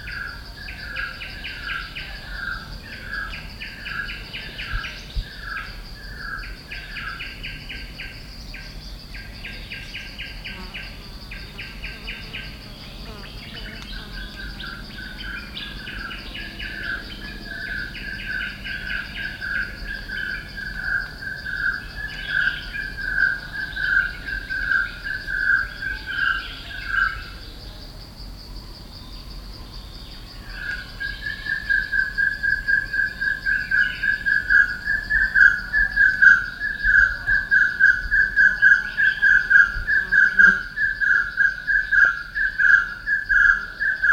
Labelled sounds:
Green-legged Partridge (Tropicoperdix chloropus)
- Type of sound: call